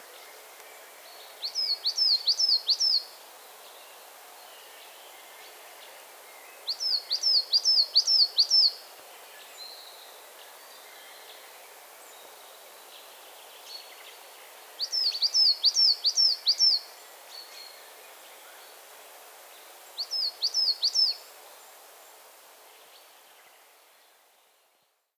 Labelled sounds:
Coal Tit (Periparus ater)
- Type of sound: song
- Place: Otelfingen, Dielsdorf, Zürich, Switzerland
- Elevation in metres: 600
- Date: 2021-03-30 18:00